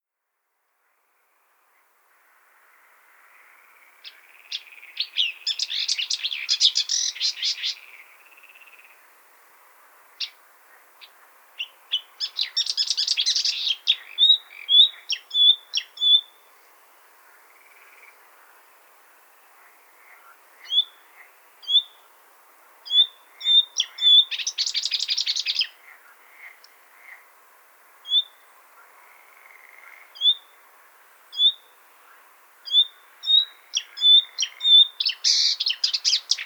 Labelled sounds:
Marsh Warbler (Acrocephalus palustris)
- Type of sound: imitation, song
- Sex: male
- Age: adult
- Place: Bemmel, Overbetuwe, Gelderland, Netherlands
- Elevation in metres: 10
- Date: 2021-06-02 23:25